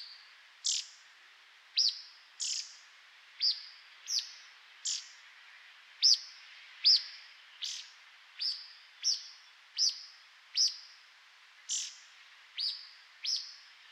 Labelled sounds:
White-browed Laughingthrush (Pterorhinus sannio)
- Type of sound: call
- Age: adult
- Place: Minhang Sports Park, Shanghai, China
- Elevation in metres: 10
- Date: 2022-06-09 06:53